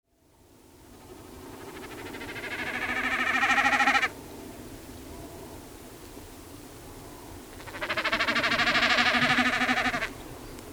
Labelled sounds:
Common Snipe (Gallinago gallinago)
- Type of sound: song
- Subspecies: gallinago
- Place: Trevozhnaya, Golden Ridge, Anadyrsky District, Chukotka Autonomous Okrug, Russian Federation
- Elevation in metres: 200
- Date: 2017-06-15 15:30
- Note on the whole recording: Several males in song-flight. A rather common species in the area